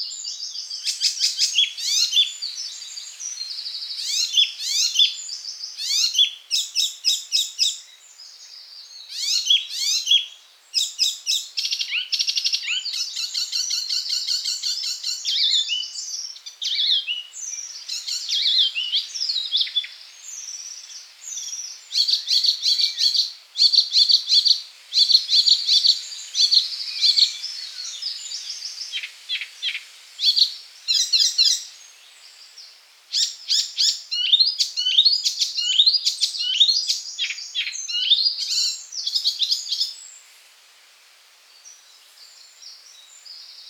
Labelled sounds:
Icterine Warbler (Hippolais icterina)